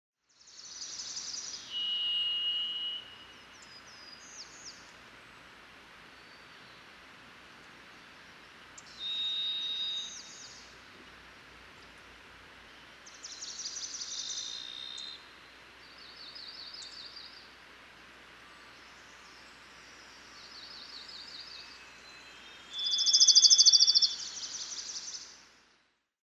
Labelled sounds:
Varied Thrush (Ixoreus naevius)
- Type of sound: song
- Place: Seward, Kenai Peninsula Borough, Alaska, United States
- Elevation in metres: 20
- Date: 2016-06-04 06:00